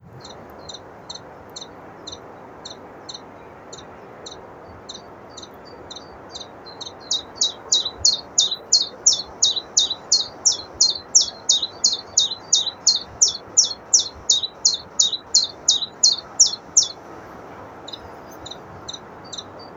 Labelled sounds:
Common Chiffchaff (Phylloscopus collybita)
- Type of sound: song
- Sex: male
- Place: Wyken Slough Park, Coventry, West Midlands, England, United Kingdom
- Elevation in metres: 90
- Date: 2020-06-11 18:34